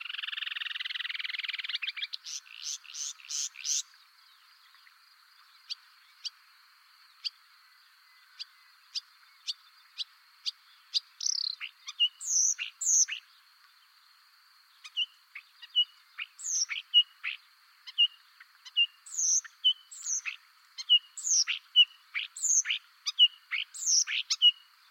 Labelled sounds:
Marsh Warbler (Acrocephalus palustris)
- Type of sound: song